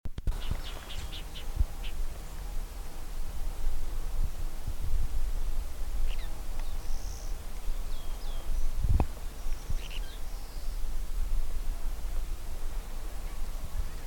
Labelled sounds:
Grass Wren (Cistothorus platensis)
- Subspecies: platensis
- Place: SFF Iguaque, Colombia
- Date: 2001-06-16